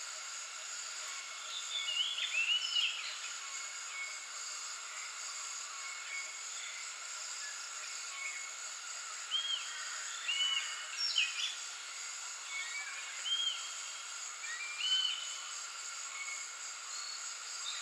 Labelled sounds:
Black-thighed Falconet (Microhierax fringillarius)
- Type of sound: call